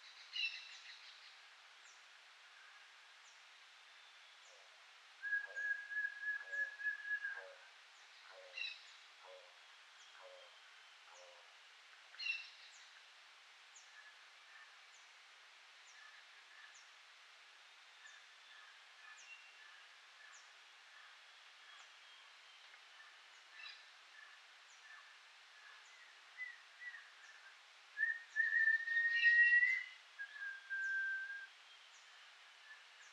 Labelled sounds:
Western Striolated Puffbird (Nystalus obamai)
- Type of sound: call